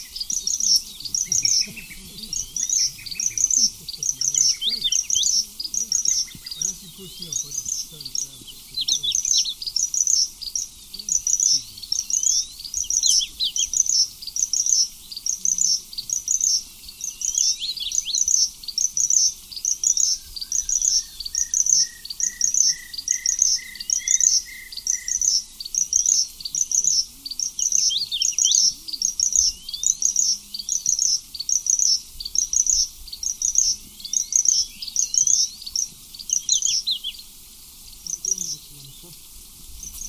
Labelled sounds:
Spotted Bush Warbler (Locustella thoracica)